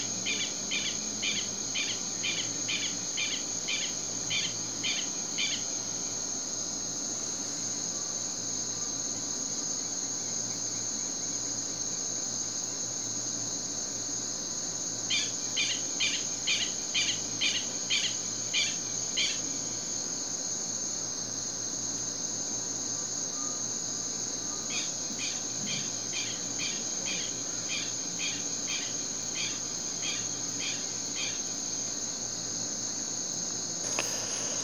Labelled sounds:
Southern Lapwing (Vanellus chilensis)
- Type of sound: call